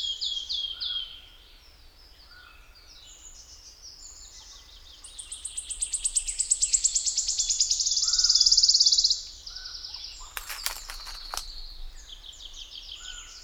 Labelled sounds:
Wood Warbler (Phylloscopus sibilatrix)
- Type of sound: song